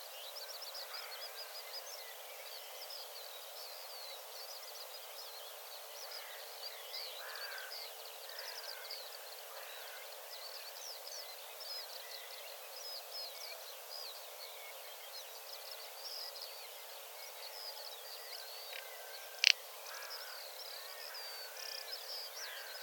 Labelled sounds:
Little Bustard (Tetrax tetrax)
- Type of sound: song